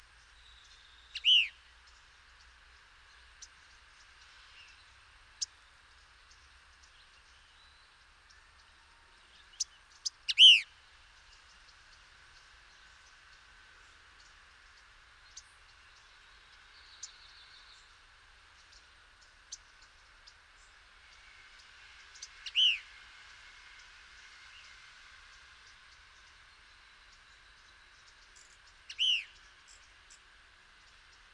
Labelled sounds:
Cassin's Kingbird (Tyrannus vociferans)
- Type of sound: call
- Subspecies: vociferans
- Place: Iztapalapa (near Ciudad de México), Ciudad de México, Mexico
- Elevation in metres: 2200
- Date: 2021-01-27 08:00